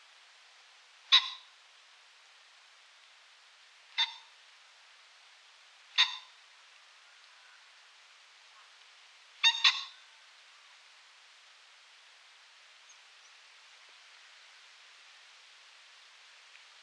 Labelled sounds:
Common Pheasant (Phasianus colchicus)
- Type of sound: call